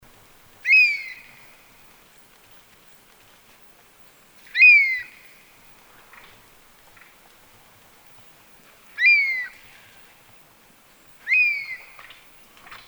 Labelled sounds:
Barred Hawk (Morphnarchus princeps)
- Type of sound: call
- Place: Tandayapa Pass, Pichincha, Ecuador
- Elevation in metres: 1900
- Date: 2012-02-12 9:40